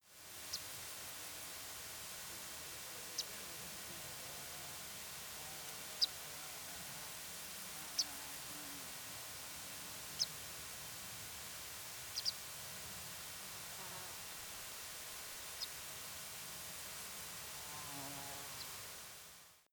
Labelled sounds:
White Wagtail (Motacilla alba)
- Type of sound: flight call
- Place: Trizac, Cantal, Auvergne-Rhône-Alpes, France
- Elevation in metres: 1300
- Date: 2017-08-28 09:20